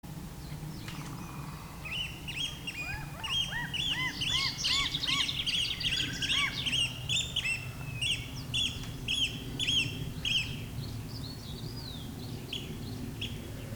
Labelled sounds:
Eurasian Oystercatcher (Haematopus ostralegus)
- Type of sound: alarm call
- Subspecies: longipes
- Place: Vorotynsky District, Nizhny Novgorod Oblast, Russian Federation
- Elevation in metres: 60
- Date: 2018-05-12 08:00